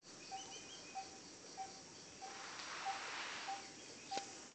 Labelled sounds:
Coppersmith Barbet (Psilopogon haemacephalus)
- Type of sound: call
- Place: Mumbai, Mumbai Suburban, Maharashtra, India
- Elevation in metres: 0
- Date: 2016-03-18 07:00